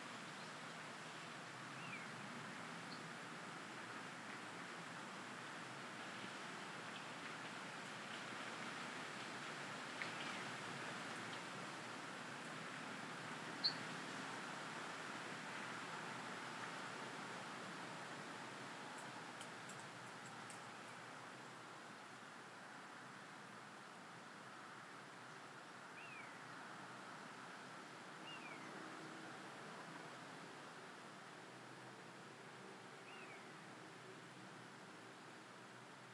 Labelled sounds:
Common Buzzard (Buteo buteo)
- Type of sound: flight call